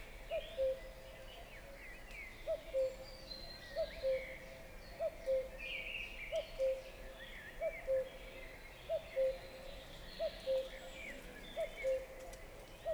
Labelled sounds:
Common Cuckoo (Cuculus canorus)
- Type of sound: song